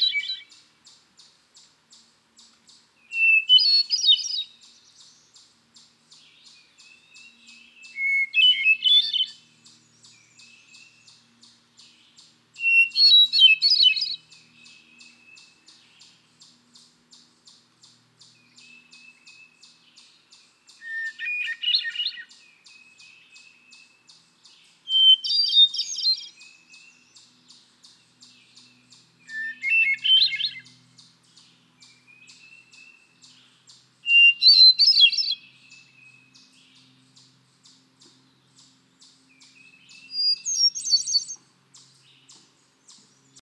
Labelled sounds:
Hermit Thrush (Catharus guttatus)
- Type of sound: song